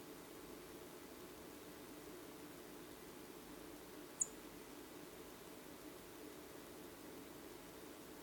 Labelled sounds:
Song Thrush (Turdus philomelos)
- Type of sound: nocturnal flight call
- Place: Uppsala, Uppsala, Uppsala län, Sweden
- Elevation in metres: 30
- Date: 2022-09-25 02:50
- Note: Nocmig with Teling parabolic and Zoom F2